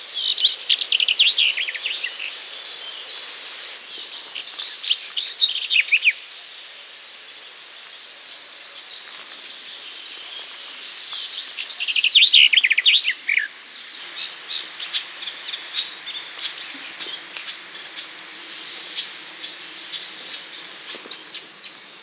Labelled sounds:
Garden Warbler (Sylvia borin)
- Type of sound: call, song
- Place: Les Bréviaires, Yvelines, Île-de-France, France
- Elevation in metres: 170
- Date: 2020-05-24 06:00